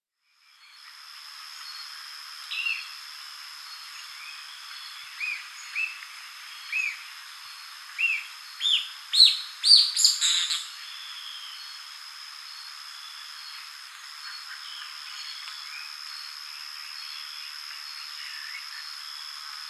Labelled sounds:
Golden-headed Manakin (Ceratopipra erythrocephala)
- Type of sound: song
- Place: Nirgua area, San Felipe, Venezuela
- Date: 2007-08-16 10:00
- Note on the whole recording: ID certainty 100%. (Archiv. tape 512 side A track 17 seq. A)